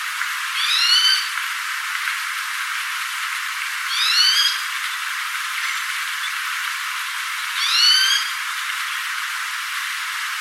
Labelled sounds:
Orange-billed Nightingale-Thrush (Catharus aurantiirostris)
- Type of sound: song
- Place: Arroyo Hondo, Km 260 on Carretera 16 west of Yécora, Sonora, Mexico
- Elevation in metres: 1700
- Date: 2015-08-15 10:00